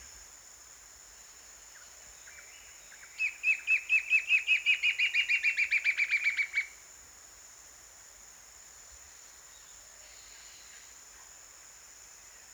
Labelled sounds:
Black-tailed Antbird (Myrmoborus melanurus)
- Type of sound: song